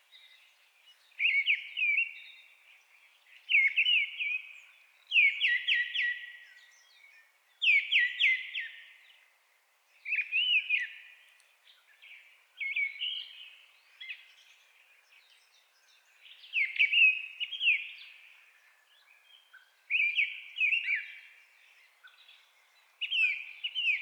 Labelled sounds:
Mistle Thrush (Turdus viscivorus)
- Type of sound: song